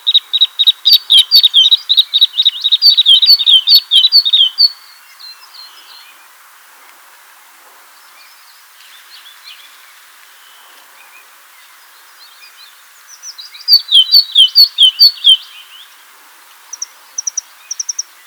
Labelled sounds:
Bluethroat (Luscinia svecica)